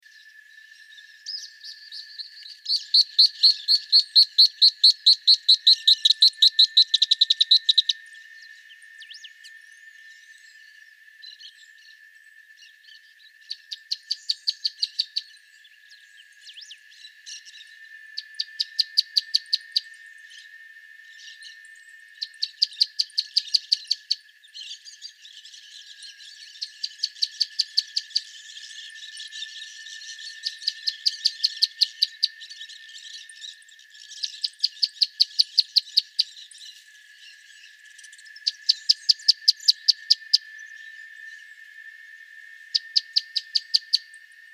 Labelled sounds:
Bolivian Earthcreeper (Tarphonomus harterti)
- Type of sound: call, song
- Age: adult
- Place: Reserva Paraba Frente Roja (Armonia), Departamento de Cochabamba, Bolivia
- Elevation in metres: 1500
- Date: 2021-11-20 10:53
- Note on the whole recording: RPB; fragment of complete call at start, after that many chip series; loud cicadas; cleaner, with fewer cicadas, after 5:48 to 8:27, after walking closer three times